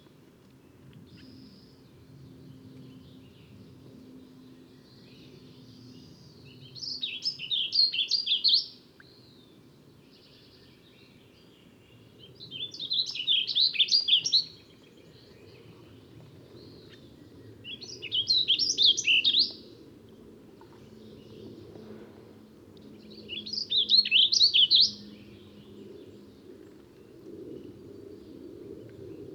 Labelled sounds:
Warbling Vireo (Vireo gilvus)
- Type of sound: song